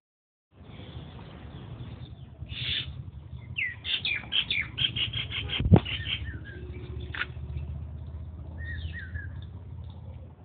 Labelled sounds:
Common Hawk-Cuckoo (Hierococcyx varius)
- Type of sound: call
- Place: Chandigarh, Sangrur, Punjab, India
- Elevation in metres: 100
- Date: 2016-05-16 05:00